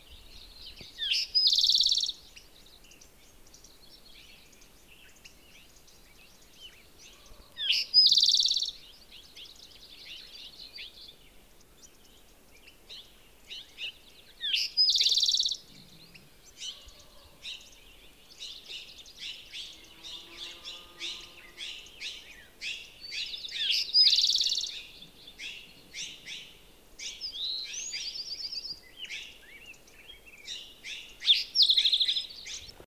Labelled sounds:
Spotted Towhee (Pipilo maculatus)
- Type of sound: song